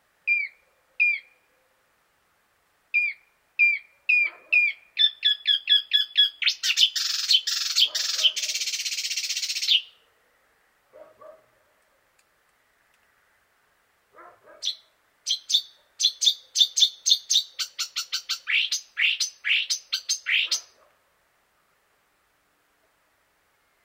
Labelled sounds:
Marsh Warbler (Acrocephalus palustris)
- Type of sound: song